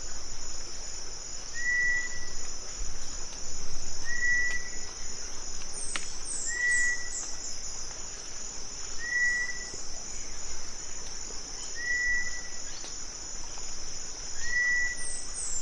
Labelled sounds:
Bartlett's Tinamou (Crypturellus bartletti)
- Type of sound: song